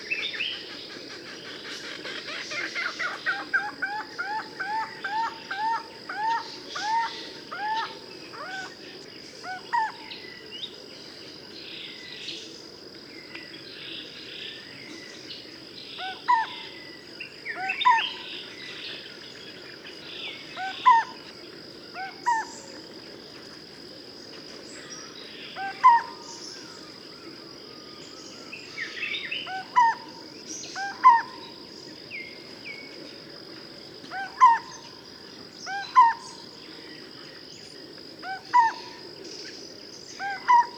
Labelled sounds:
Lineated Barbet (Psilopogon lineatus)
- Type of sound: call